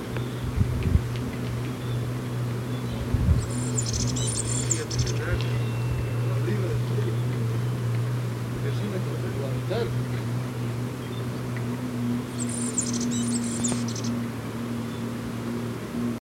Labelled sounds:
Slaty Finch (Haplospiza rustica)
- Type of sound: song